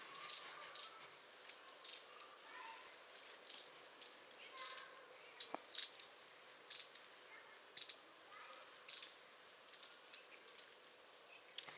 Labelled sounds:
Long-tailed Tit (Aegithalos caudatus)
- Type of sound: call
- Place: Geldermalsen, West Betuwe, Gelderland, Netherlands
- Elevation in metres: 10
- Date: 2020-11-29 15:40